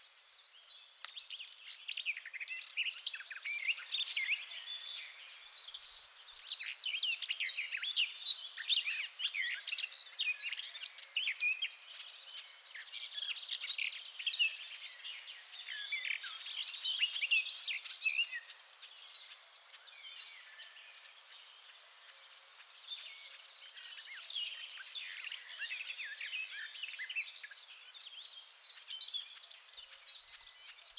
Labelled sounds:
Garden Warbler (Sylvia borin)
- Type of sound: call, song
- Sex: male
- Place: Arrondissement de Châtellerault (near Chalais), Vienne, Nouvelle-Aquitaine, France
- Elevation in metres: 60
- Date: 2023-05-02 12:10